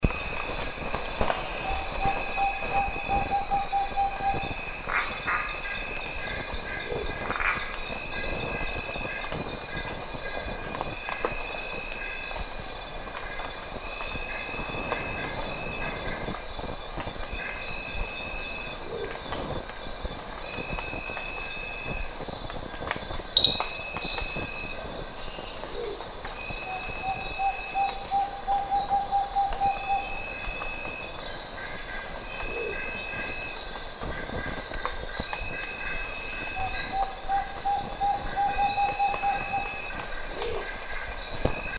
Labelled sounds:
Tawny-bellied Screech Owl (Megascops watsonii)
- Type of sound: song
- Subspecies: usta
- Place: Brazil Itaituba, Para, Brazil
- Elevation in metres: 110
- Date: 2013-02-01 06:00